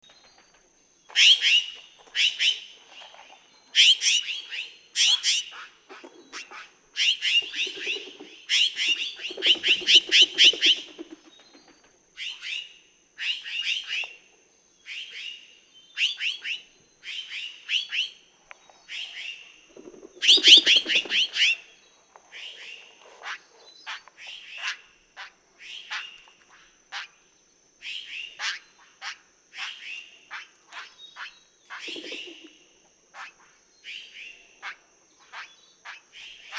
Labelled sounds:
Transvolcanic Jay (Aphelocoma ultramarina)
- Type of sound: call
- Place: Cerro La Bufa, San Sebastián del Oeste, Jalisco, Mexico
- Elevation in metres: 2500
- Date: 2015-05-26 17:45
- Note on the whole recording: two call types from the same flock as in XC265505, in response to playback